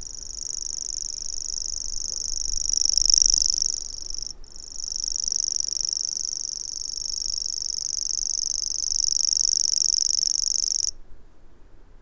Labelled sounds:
Common Grasshopper Warbler (Locustella naevia)
- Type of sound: song